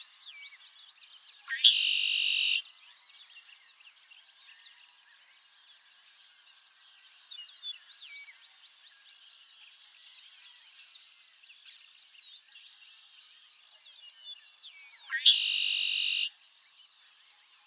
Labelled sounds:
Red-winged Blackbird (Agelaius phoeniceus)
- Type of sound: song
- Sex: male
- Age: adult
- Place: Reyes Etla, Reyes Etla, Oaxaca, Mexico
- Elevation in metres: 1600
- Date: 2021-06-24 07:00